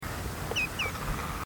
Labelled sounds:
Common Greenshank (Tringa nebularia)
- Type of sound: call
- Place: Baga Fields, Goa, India
- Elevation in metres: 3
- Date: 2010-01-08